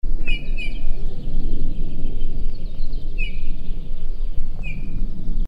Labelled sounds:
Eurasian Bullfinch (Pyrrhula pyrrhula)
- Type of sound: call
- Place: Noteć Forest (near Boruszyn), Wielkopolskie Voivodeship, Poland
- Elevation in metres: 70
- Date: 2013-06-09 08:30